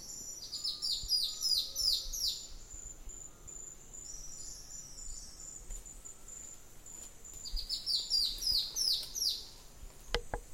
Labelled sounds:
Black-throated Antbird (Myrmophylax atrothorax)
- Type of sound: song